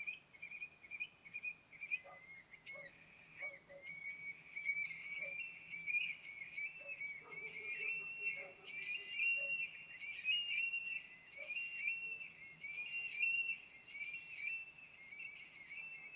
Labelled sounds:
Eurasian Stone-curlew (Burhinus oedicnemus)